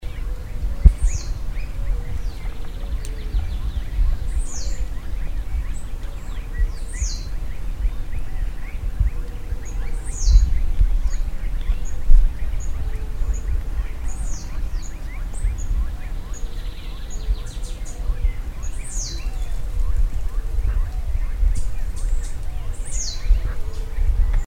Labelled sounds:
Blue-black Grassquit (Volatinia jacarina)
- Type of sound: call
- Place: Albania (Guajira), Colombia
- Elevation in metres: 400
- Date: 2005-07-12 08:00